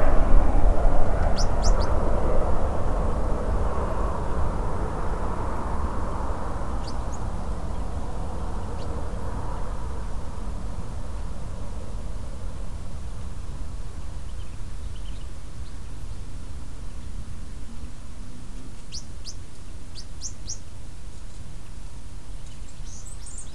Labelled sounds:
Dusky Grasswren (Amytornis purnelli)